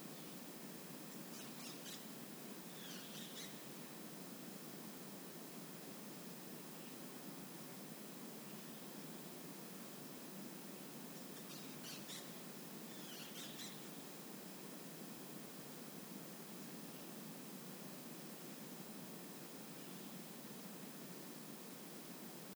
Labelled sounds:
Blossom-headed Parakeet (Psittacula roseata)
- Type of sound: song